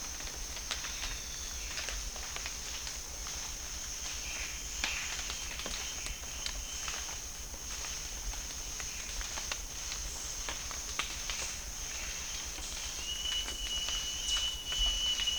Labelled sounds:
Great Black Hawk (Buteogallus urubitinga)
- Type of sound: call